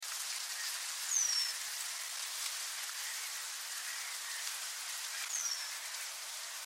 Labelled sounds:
Eurasian Penduline Tit (Remiz pendulinus)
- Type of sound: call
- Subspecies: pendulinus
- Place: Westerbroek, Hoogezand-Sappemeer, Groningen, Netherlands
- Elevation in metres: 0
- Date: 2012-05-21 11:00